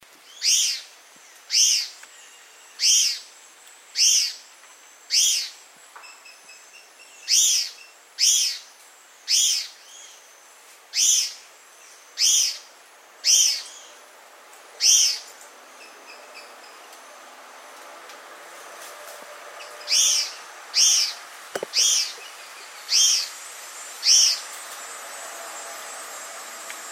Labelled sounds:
Zimmer's Flatbill (Tolmomyias assimilis)
- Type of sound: call
- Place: Presidente Figueiredo, Presidente Figueiredo, Amazonas, Brazil
- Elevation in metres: 110
- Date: 2015-09-08 11:00
- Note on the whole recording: Response to playback from a bird (same as in XC286585) about 5m up in low stature campinarana by blackwater creek. Simultaneously being recorded by Bret Whitney